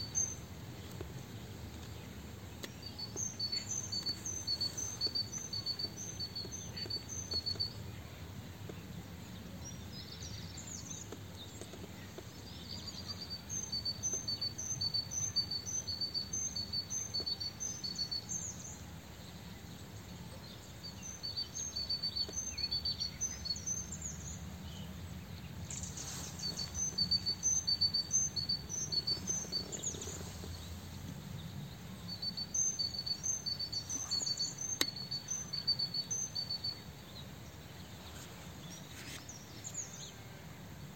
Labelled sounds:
Great Tit (Parus major)
- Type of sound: song